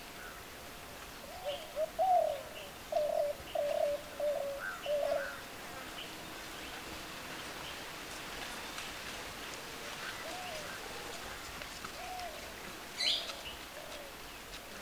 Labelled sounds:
Spotted Dove (Spilopelia chinensis)
- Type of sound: song